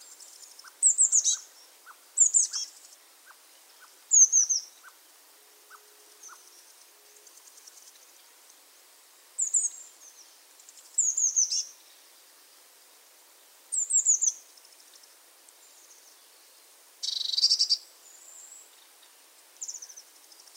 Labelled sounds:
Eurasian Blue Tit (Cyanistes caeruleus)